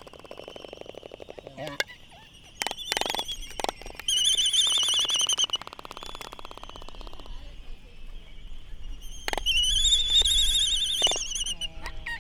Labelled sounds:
Laysan Albatross (Phoebastria immutabilis)
- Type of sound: call